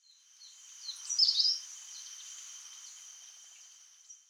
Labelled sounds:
Kloss's Leaf Warbler (Phylloscopus ogilviegranti)
- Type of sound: call
- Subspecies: klossi
- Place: Ban Tôm, Bolaven Plateau, Champasak, Laos
- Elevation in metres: 1300
- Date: 2022-01-28 17:00